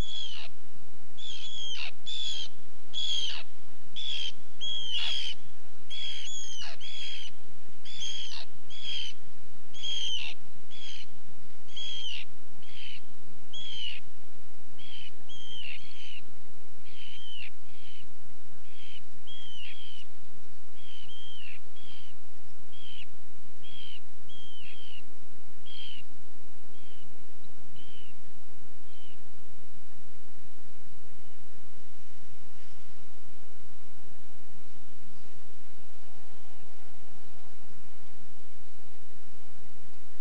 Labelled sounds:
Arctic Tern (Sterna paradisaea)
- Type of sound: nocturnal flight call